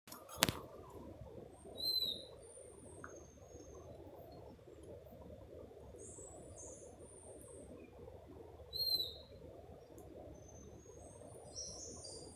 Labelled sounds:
Hooded Antpitta (Grallaricula cucullata)
- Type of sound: song
- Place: Andes, Pereira, Risaralda, Colombia
- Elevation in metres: 2100
- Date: 2019-07-02 06:05